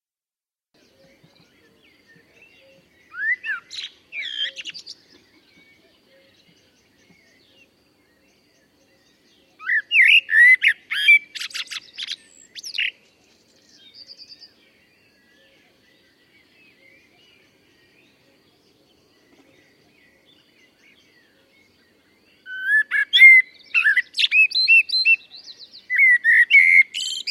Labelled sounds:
Common Blackbird (Turdus merula)
- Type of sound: song
- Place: Havraníky, Southern Moravia, Czech Republic
- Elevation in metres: 300
- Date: 2009-06-02 21:00
- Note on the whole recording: Rural biotop